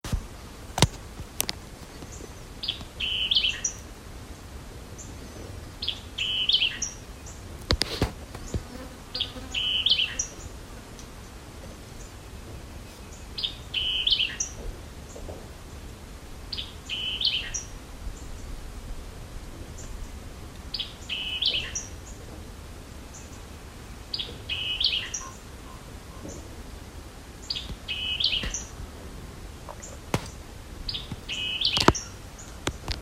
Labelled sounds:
White-eyed Vireo (Vireo griseus)
- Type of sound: song
- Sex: male
- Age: adult
- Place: CR 387, Merkel, Taylor County, Texas, United States
- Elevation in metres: 600
- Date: 2021-04-24 17:00
- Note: Amplified changed from Mp4 to Mp3 Up in the canopy of large live oak trees